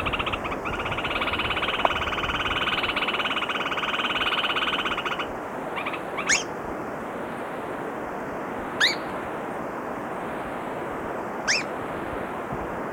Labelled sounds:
Merida Tapaculo (Scytalopus meridanus)
- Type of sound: song 1